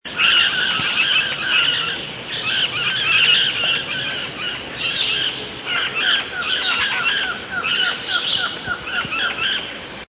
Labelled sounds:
Golden-tailed Parrotlet (Touit surdus)
- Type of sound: flight call
- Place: Reserva Biológica de Saltinho, Tamandaré, Pernambuco, Brazil
- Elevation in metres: 140
- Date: 2006-02-18 07:00